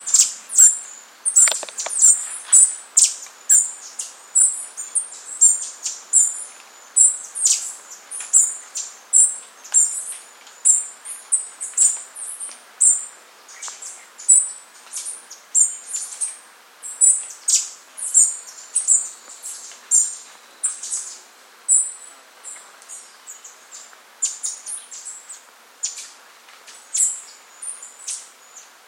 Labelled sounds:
Tawny-crested Tanager (Tachyphonus delatrii)
- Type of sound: call
- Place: Cocle, Panama
- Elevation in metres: 800
- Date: 2012-08-26 10:30